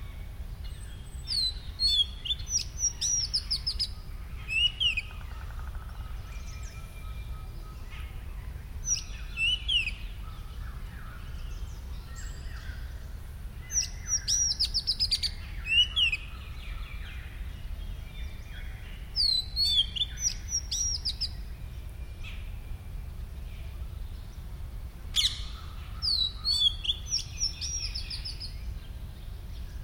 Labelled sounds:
Oriental Magpie-Robin (Copsychus saularis)
- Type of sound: song